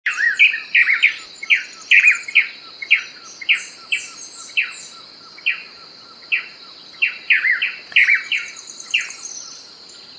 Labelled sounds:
Blue Manakin (Chiroxiphia caudata)
- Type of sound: song
- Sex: male
- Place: Foz do Iguaçu, Foz do Iguaçu, Paraná, Brazil
- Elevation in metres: 180
- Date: 2017-09-22 07:45